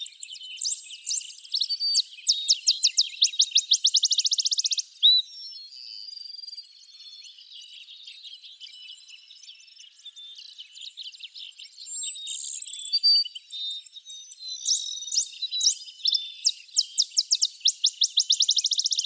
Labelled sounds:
Botteri's Sparrow (Peucaea botterii)
- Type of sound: dawn song